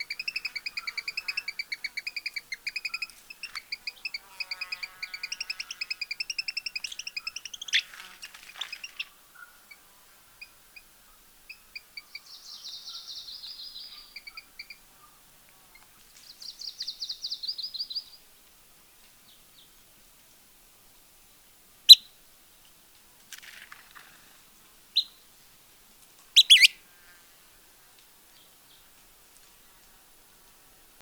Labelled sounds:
Hammond's Flycatcher (Empidonax hammondii)
- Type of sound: call
- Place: Spring Gulch, Chaffee Co., Colorado, United States
- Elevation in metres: 2500
- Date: 2012-05-30 10:30